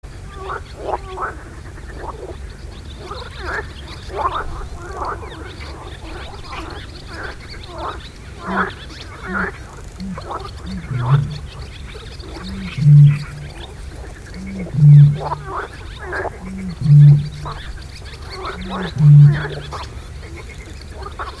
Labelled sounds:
Barn Swallow (Hirundo rustica)
- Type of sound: call, flight call, song
- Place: Kazaly District, Kyzylorda Province, Kazakhstan
- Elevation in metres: 90
- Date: 2014-05-16 04:30